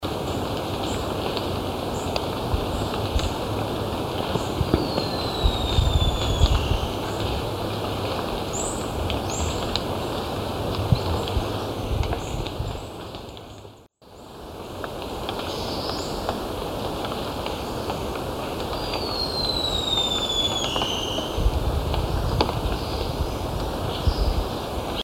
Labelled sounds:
Sharpbill (Oxyruncus cristatus)
- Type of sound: song
- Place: Morona-Santiago: w-slope Cord. de Cutucú, Ecuador
- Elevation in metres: 1240
- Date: 2002-08-21 10:45